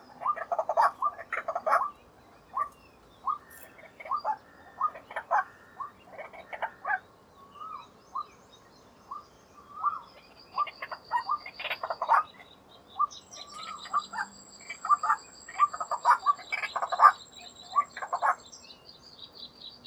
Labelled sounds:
White-breasted Waterhen (Amaurornis phoenicurus)